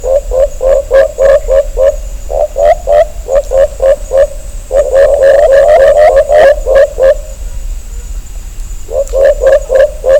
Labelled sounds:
Alor Boobook (Ninox plesseni)
- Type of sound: song
- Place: Mangroves near Baranusa, Indonesia
- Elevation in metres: 20
- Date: 2009-09-04 20:00
- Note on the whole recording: This was the first observation of this taxon (species) on Pantar. Also photographed